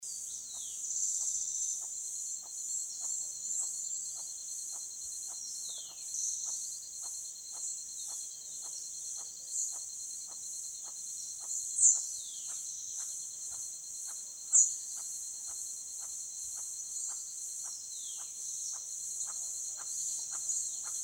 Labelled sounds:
Moustached Puffbird (Malacoptila mystacalis)
- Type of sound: song
- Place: Laguna de Pedro Palo, Tena, Cundinamarca, Colombia
- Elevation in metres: 2150
- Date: 2000-04-15 08:00